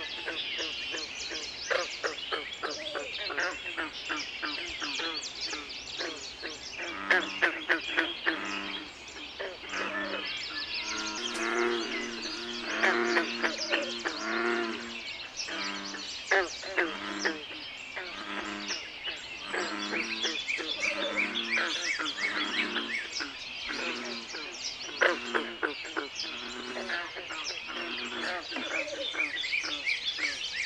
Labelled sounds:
Least Bittern (Ixobrychus exilis)
- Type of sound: song